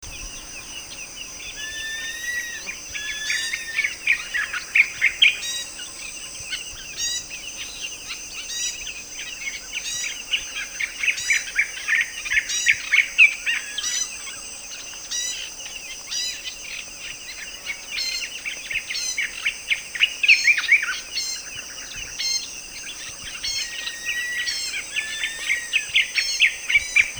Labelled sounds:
Green-backed Woodpecker (Campethera cailliautii)
- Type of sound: song
- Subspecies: nyansae
- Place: Lake Mburo National Park, Uganda
- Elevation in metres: 1220
- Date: 2012-03-16
- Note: Quiet, gentle, whining song at start and end of recording. Rather drowned out by other, louder species.s